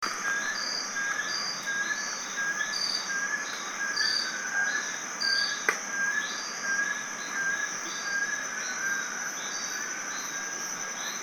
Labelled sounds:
Uniform Crake (Amaurolimnas concolor)
- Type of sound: song
- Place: RPPN Estação Veracel, Porto Seguro, Bahia, Brazil
- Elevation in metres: 90
- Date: 2017-09-21 11:30
- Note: FCF2304 - Fonoteca Casa da Floresta